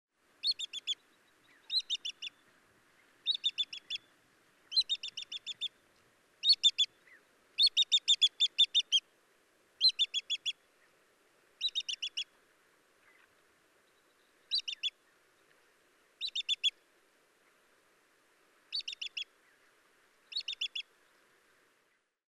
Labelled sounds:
Ibisbill (Ibidorhyncha struthersii)
- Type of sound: call
- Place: Kanda Shan valley, Nangqian, Qinghai, China
- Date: 2019-07-13 14:00